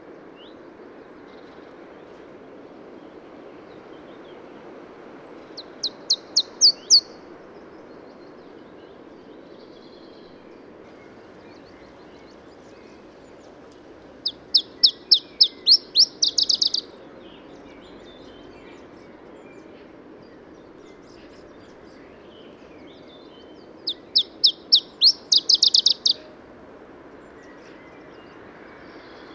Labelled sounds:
Iberian Chiffchaff (Phylloscopus ibericus)
- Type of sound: song